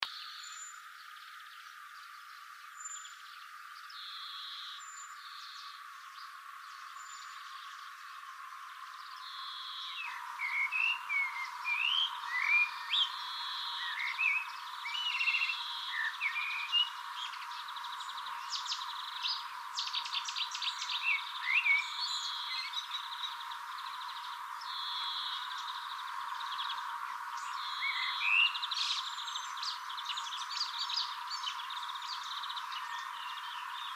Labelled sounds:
Common Blackbird (Turdus merula)
- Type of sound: call, song
- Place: paseo de san juan de aznalfarache, sevilla, andalucía, Spain
- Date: 2015-04-11